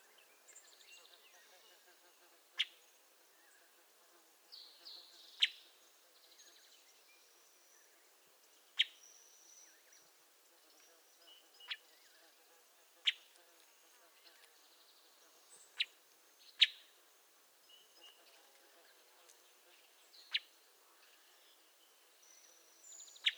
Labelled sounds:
Hepatic Tanager (Piranga hepatica)
- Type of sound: call